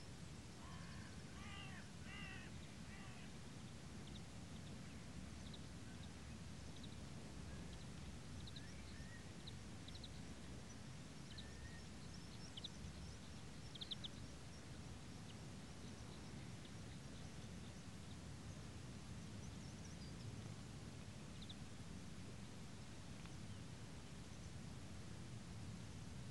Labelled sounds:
European Greenfinch (Chloris chloris)
- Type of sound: flight call
- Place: Ballyvoge, Cork, County Cork, Ireland
- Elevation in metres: 50
- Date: 2022-07-06 07:30